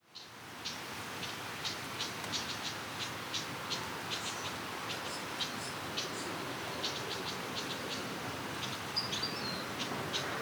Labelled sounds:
Eurasian Reed Warbler (Acrocephalus scirpaceus)
- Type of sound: call
- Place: Ribeira da Assêca - Ponte São Domingos, Tavira, Faro, Portugal
- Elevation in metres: 10
- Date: 2021-09-12 10:55